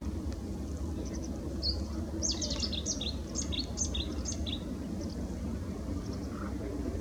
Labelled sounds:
Cetti's Warbler (Cettia cetti)
- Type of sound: song
- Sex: male
- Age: adult
- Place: Oued Seguen, Teleghma, Wilaya de Mila, Algeria
- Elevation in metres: 700
- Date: 2019-12-08 10:38